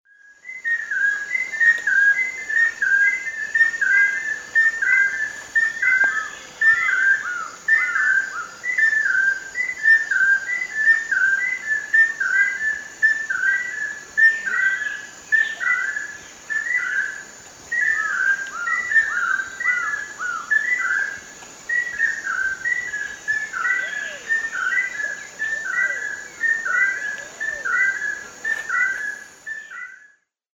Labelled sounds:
Chestnut-headed Crake (Rufirallus castaneiceps)
- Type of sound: duet
- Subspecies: coccineipes
- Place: Pastaza: Kapawi area, left bank Río Pastaza, Ecuador
- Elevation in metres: 250